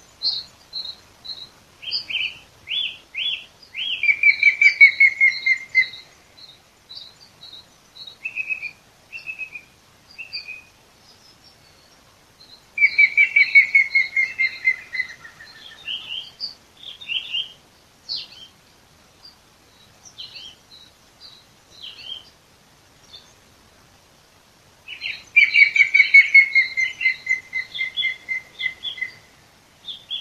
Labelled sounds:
Grey-headed Woodpecker (Picus canus)
- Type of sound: song